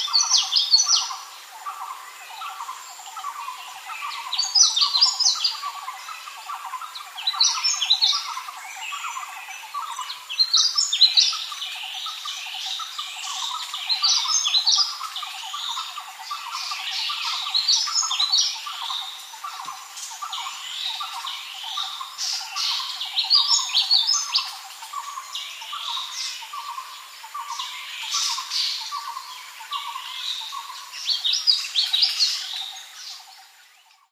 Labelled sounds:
Alström's Warbler (Phylloscopus soror)
- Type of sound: song